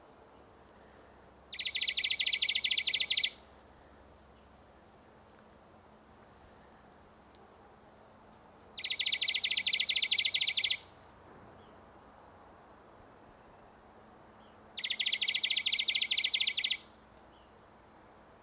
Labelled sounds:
Juniper Titmouse (Baeolophus ridgwayi)
- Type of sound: song
- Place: Grand Canyon Village, Coconino County, Arizona, United States
- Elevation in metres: 2100
- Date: 2015-05-06 06:43
- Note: Bird on edge of canyon along trail of time. Same individual as XC293943 and XC293947. Recorded with Sennheiser ME64 /K6 and Olympus LS-14. Modifications: HPF 1000 Hz with 6 dB roll-off